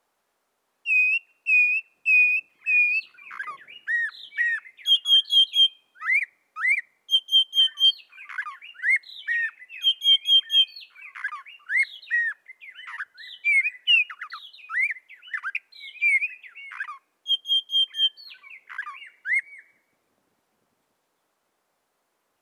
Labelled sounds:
Spotted Palm Thrush (Cichladusa guttata)
- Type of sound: song
- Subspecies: intercalans
- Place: Mpala Research Centre Campsite, Laikipia County, Kenya
- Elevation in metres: 1700
- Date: 2022-08-19 14:30